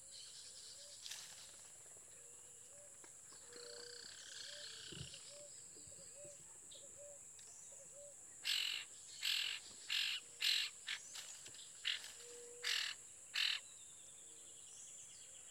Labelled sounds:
Black-capped Donacobius (Donacobius atricapilla)